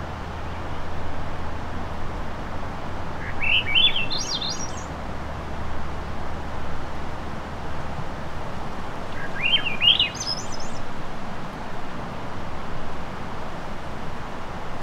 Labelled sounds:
Swainson's Thrush (Catharus ustulatus)
- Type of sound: song